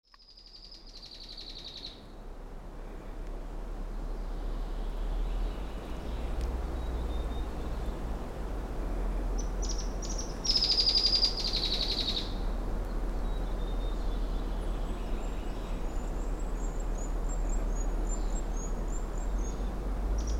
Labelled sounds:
Yellowhead (Mohoua ochrocephala)
- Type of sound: song
- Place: Makorora, SH6, Fiordland National Park, Southland., New Zealand
- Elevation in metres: 380
- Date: 2018-12-10 15:00